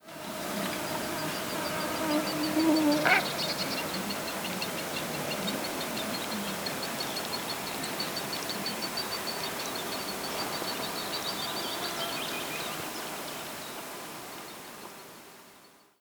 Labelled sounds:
Mallard (Anas platyrhynchos)
- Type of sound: flight call
- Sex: female
- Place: Neittävä, Vaala, Kainuu, Finland
- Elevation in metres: 130
- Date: 2022-07-05 08:25